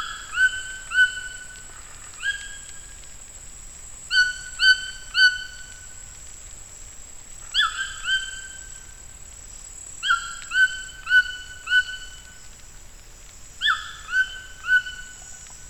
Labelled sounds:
White-throated Toucan (Ramphastos tucanus)
- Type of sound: song